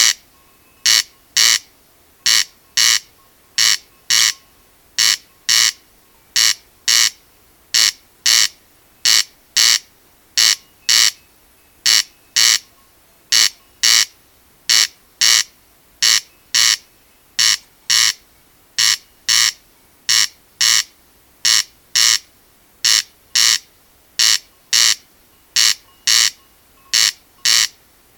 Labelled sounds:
Corn Crake (Crex crex)
- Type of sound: song